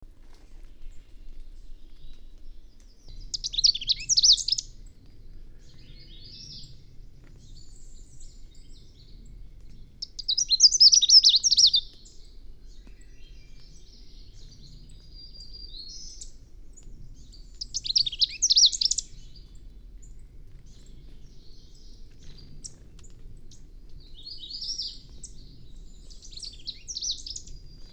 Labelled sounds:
Canada Warbler (Cardellina canadensis)
- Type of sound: song
- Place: Stratford, Le Granit Regional County Municipality, Quebec, Canada
- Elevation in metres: 300
- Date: 2008-06-09 10:30